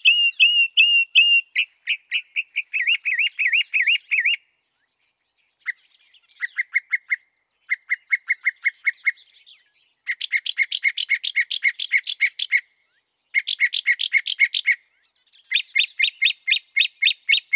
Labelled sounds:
Northern Mockingbird (Mimus polyglottos)